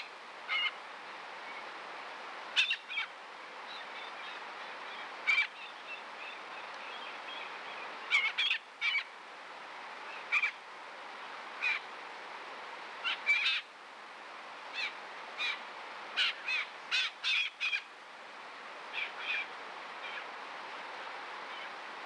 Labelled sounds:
Golden-plumed Parakeet (Leptosittaca branickii)
- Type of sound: call